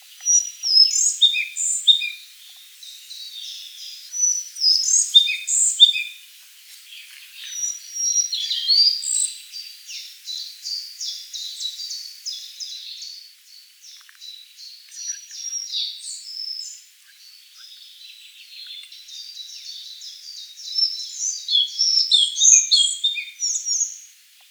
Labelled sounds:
Collared Flycatcher (Ficedula albicollis)
- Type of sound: song
- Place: Zommange, Moselle, Grand Est, France
- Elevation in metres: 240
- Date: 2017-06-04 17:00